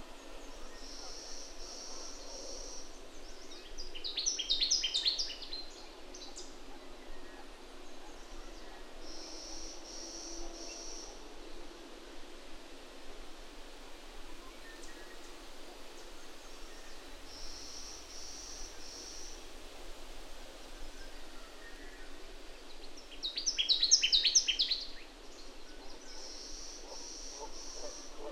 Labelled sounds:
Connecticut Warbler (Oporornis agilis)
- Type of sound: song